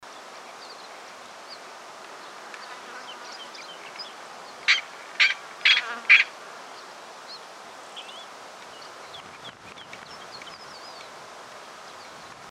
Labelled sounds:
Southern Black Korhaan (Afrotis afra)
- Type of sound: call
- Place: West Coast National Park, Western Cape, South Africa
- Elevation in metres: 3
- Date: 2019-10-19 14:24